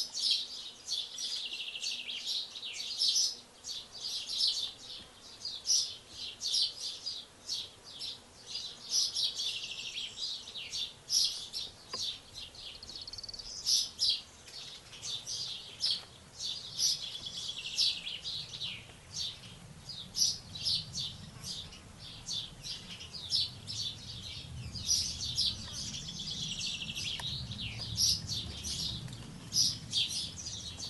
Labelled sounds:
House Sparrow (Passer domesticus)